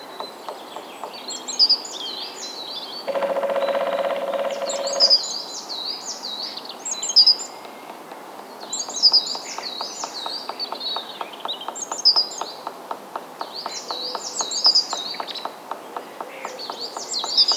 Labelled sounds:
Black Woodpecker (Dryocopus martius)
- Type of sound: drumming
- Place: Gemeinde Schlins (near Schlins), Feldkirch, Vorarlberg, Austria
- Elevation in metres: 550
- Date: 2021-03-06 11:15
- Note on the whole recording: rhytmic strikes at the entrance of the nest hole, the drumming is from another individual